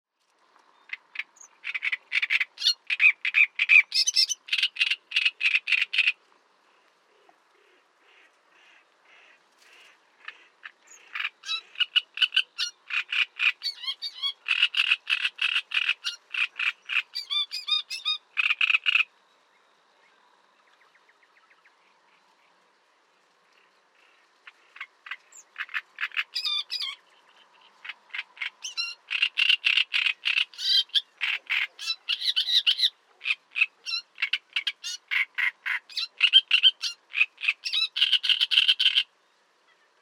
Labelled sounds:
Great Reed Warbler (Acrocephalus arundinaceus)
- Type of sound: song
- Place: Gmina Urszulin, Powiat włodawski, lubelskie, Poland
- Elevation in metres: 170
- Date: 2020-05-02 10:30